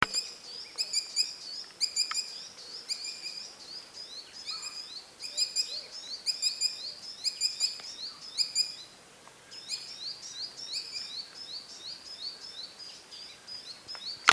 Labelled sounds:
Frances's Sparrowhawk (Accipiter francesiae)
- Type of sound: call
- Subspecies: pusillus
- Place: Moya, Comoros
- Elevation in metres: 420
- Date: 2017-10-04 07:00